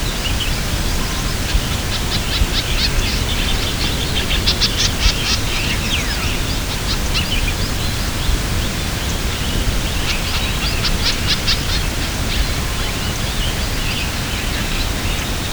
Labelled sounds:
Ashy Woodswallow (Artamus fuscus)
- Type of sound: call
- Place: Doi Ang Khang, Chiang Mai, Thailand
- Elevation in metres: 1600
- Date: 1991-03-25